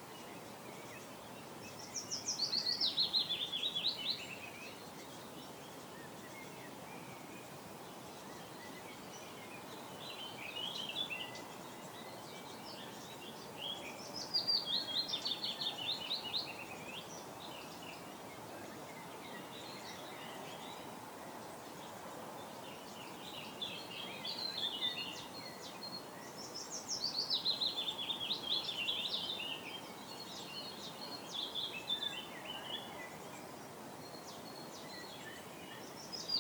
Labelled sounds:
Willow Warbler (Phylloscopus trochilus)
- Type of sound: song